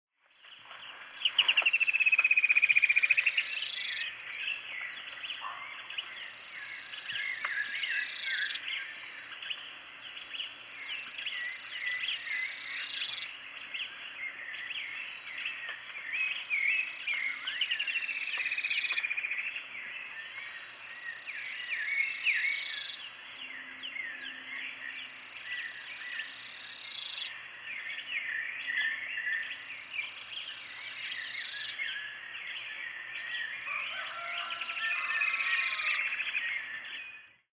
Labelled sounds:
Straight-billed Woodcreeper (Dendroplex picus)
- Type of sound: song
- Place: Colakreek, Para, Suriname
- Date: 2014-03-22 06:00